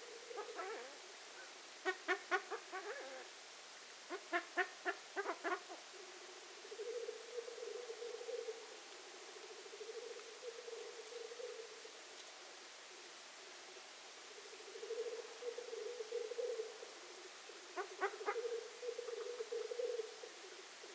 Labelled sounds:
Black Grouse (Lyrurus tetrix)